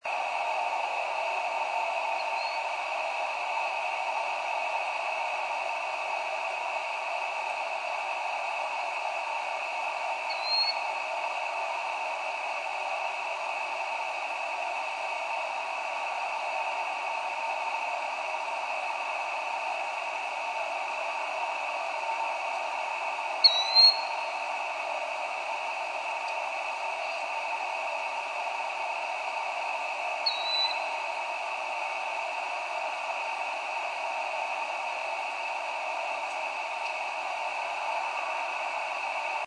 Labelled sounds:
Killdeer (Charadrius vociferus)
- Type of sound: nocturnal flight call
- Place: Montpelier, Washington County, Vermont, United States
- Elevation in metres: 180
- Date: 2023-04-07 00:41